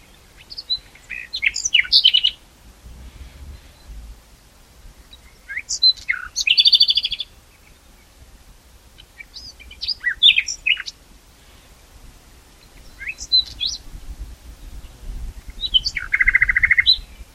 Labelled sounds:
Common Nightingale (Luscinia megarhynchos)
- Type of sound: song